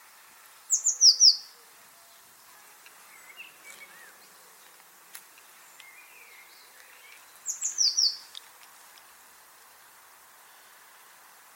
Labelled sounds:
Eurasian Blue Tit (Cyanistes caeruleus)
- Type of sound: call
- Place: Brederolaan, Eindhoven, Noord-Brabant, Netherlands
- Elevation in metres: 20
- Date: 2022-04-14 09:18